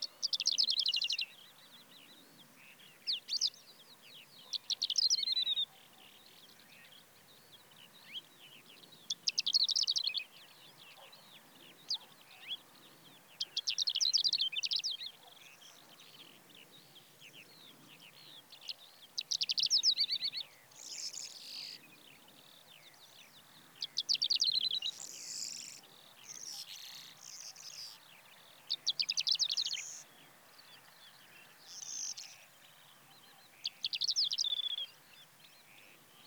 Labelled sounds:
Greater Short-toed Lark (Calandrella brachydactyla)
- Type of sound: song